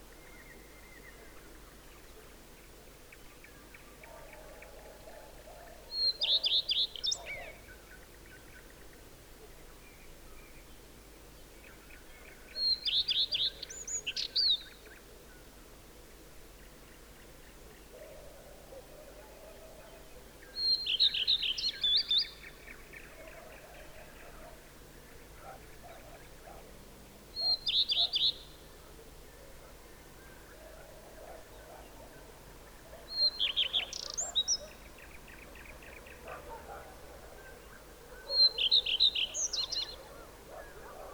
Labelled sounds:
Common Redstart (Phoenicurus phoenicurus)
- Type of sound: song